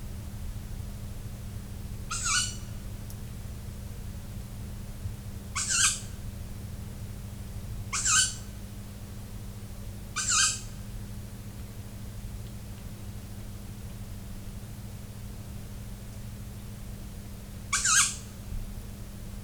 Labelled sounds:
Tawny Owl (Strix aluco)
- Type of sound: begging call